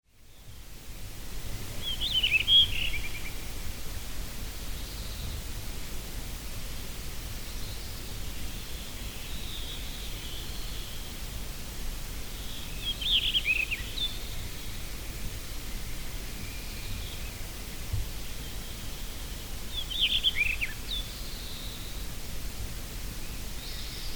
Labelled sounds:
Blue Rock Thrush (Monticola solitarius)
- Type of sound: song
- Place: Sierra de las Nieves (near Tolox), Málaga, Andalusia, Spain
- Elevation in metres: 700
- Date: 2006-04-22 11:00
- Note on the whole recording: Song-post high up on the edge of a gorge with a rather noisy watercourse